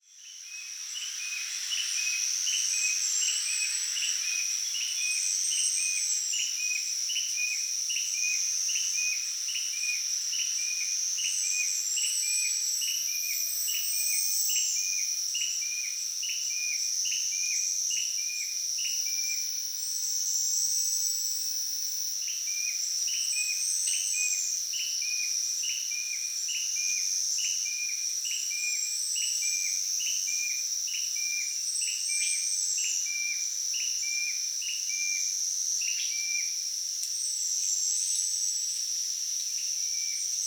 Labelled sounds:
Bicol Ground Warbler (Robsonius sorsogonensis)
- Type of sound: song
- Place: Infanta Road, Laguna, Calabarzon, Philippines
- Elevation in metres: 650
- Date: 2019-06-16 11:00